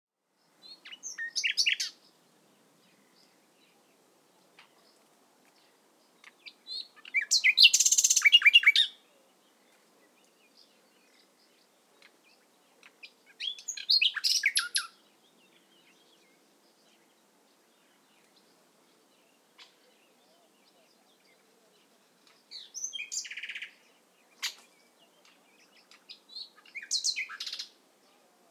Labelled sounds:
Common Nightingale (Luscinia megarhynchos)
- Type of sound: song
- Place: Banyuls-dels-Aspres, Pyrénées-Orientales, Occitanie, France
- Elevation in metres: 60
- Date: 2022-06-26 07:00